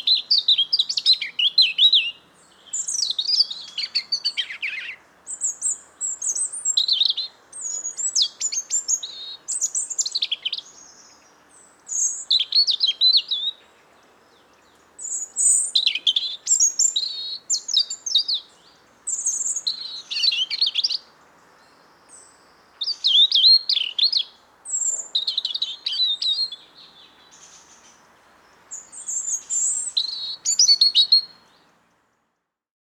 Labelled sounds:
European Robin (Erithacus rubecula)
- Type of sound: song